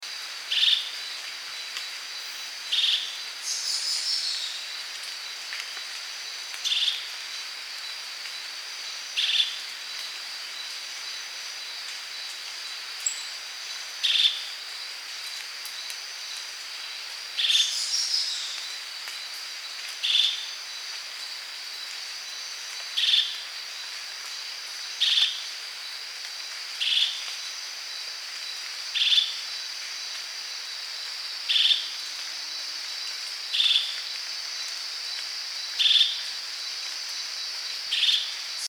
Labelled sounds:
Olive-backed Euphonia (Euphonia gouldi)
- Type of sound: call
- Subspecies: praetermissa
- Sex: male
- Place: Las Heliconias Lodge, Alajuela, Costa Rica
- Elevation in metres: 550
- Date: 2016-11-24 08:32